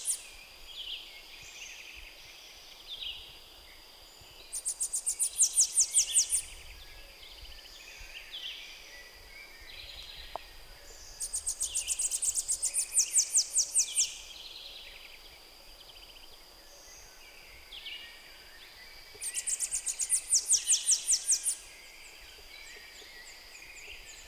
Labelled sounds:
Bananaquit (Coereba flaveola)
- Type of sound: song